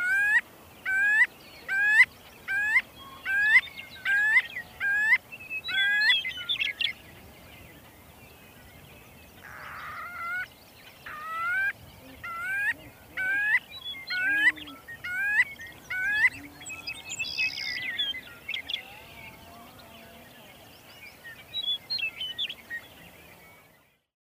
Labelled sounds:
Marbled Godwit (Limosa fedoa)
- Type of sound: call